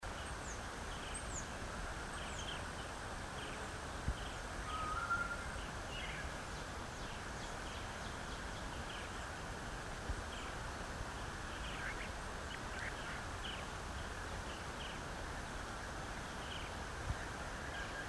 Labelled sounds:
Buff-bellied Hummingbird (Amazilia yucatanensis)
- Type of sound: song
- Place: Rancho Cielito, Tamaulipas, Mexico
- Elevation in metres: 140
- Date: 1991-08-05
- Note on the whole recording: This was a bird that repeatedly flew about 2 m off the ground on a long, horizontal linear transect while giving this vocalization. I can only imagine that it is a song display flight. It was too long ago for me to remember how well I saw it to identify it, but there were limited options at the site. I have never heard of the species performing a song flight